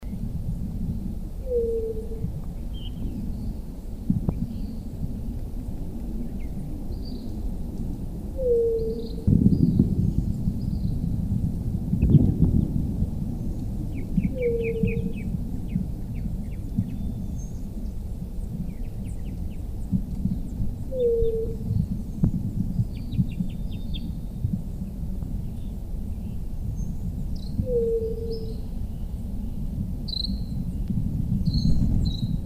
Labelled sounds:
Grenada Dove (Leptotila wellsi)
- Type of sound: Song
- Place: Grenada, Mount Hartman Estate
- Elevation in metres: 20
- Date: 2007-03-29 16:30
- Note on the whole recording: at least four birds were singing, this was the closest to get to